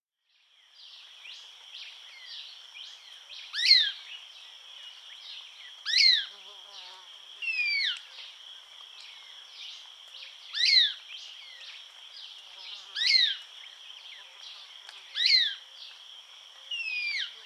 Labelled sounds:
Maranon Spinetail (Synallaxis maranonica)
- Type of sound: song
- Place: Chirinos road, Cajamarca, Peru
- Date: 2007-12-27 06:30
- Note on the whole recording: ID certainty 100%. (Archiv. tape 522 side A track 132 seq. A)